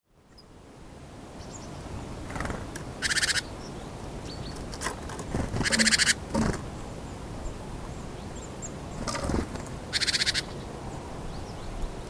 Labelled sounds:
Great Tit (Parus major)
- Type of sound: alarm call, call
- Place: Ruotila, Kouvola, Kymenlaakso, Finland
- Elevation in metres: 40
- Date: 2015-10-25 09:25